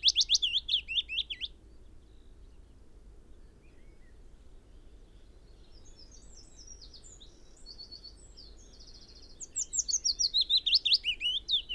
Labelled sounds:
Willow Warbler (Phylloscopus trochilus)
- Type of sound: song